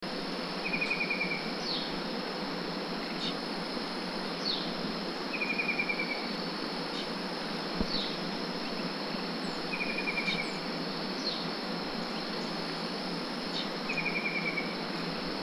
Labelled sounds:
Speckle-breasted Antpitta (Cryptopezus nattereri)
- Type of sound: call
- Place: Canoinhas, Santa Catarina, Brazil
- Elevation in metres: 750
- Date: 2016-03-16 10:00